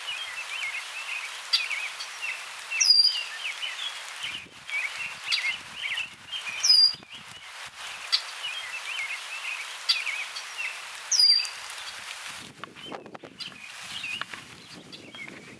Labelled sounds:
Red-winged Blackbird (Agelaius phoeniceus)
- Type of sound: call
- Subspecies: phoeniceus
- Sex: female
- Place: Cape Cod (near Barnstable), Barnstable County, Massachusetts, United States
- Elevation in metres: 0
- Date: 2019-06-16 16:30
- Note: Three calls from single individual in vegetation close to edge of lagoon